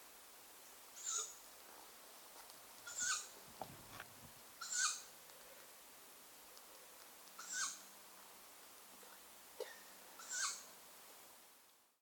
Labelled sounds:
Tawny Owl (Strix aluco)
- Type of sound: begging call